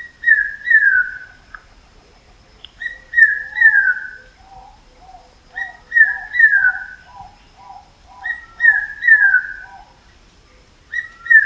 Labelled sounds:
Olive Long-tailed Cuckoo (Cercococcyx olivinus)
- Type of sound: song